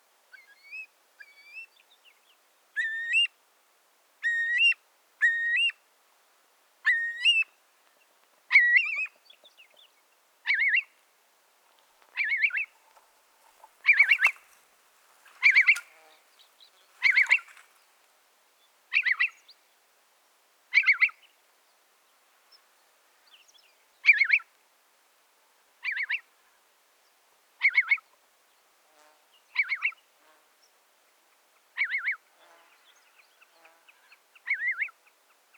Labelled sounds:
Eurasian Curlew (Numenius arquata)
- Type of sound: alarm call, flight call
- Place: Lawki Swamp, Biebrzanski NP, Gmina Trzcianne (near Stójka), moniecki, podlaskie, Poland
- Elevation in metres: 100
- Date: 2020-06-15 11:40
- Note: such as: XC692049